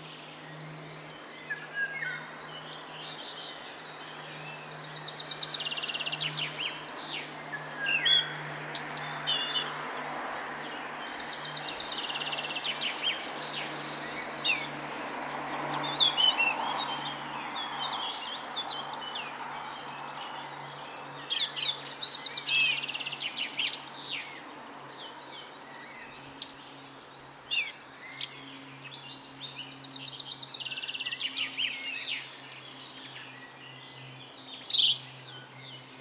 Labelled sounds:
Collared Flycatcher (Ficedula albicollis)
- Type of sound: song